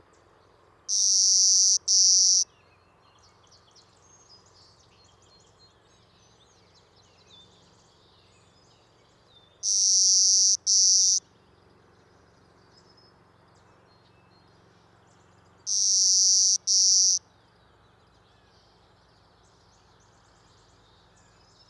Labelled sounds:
Clay-colored Sparrow (Spizella pallida)
- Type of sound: song
- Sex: male
- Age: adult
- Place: Centre Wellington, Wellington County, Ontario, Canada
- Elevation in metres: 340
- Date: 2021-06-02 07:30
- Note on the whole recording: Recorded from close range (~5m) in rather open ca.10-year-old pine/spruce plantation, partially hidden by tree branches. Recording has been somewhat attenuated below 1000Hz to reduce background (traffic, aircraft) noise. The bird was singing at this pace for several minutes before I began recording. This two-syllable song type is the only one I've heard at this site